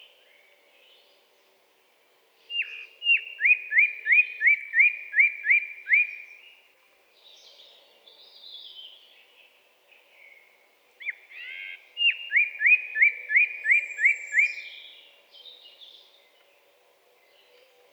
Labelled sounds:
Song Thrush (Turdus philomelos)
- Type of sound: song